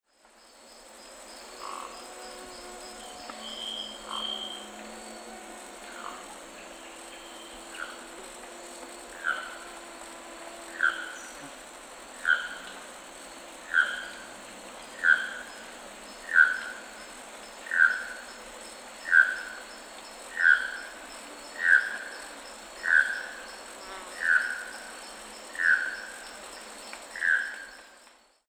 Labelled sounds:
Choco Toucan (Ramphastos brevis)
- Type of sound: song
- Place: Esmeraldas: Awacachi Biological Corridor, Río Tululví area, Ecuador
- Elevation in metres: 320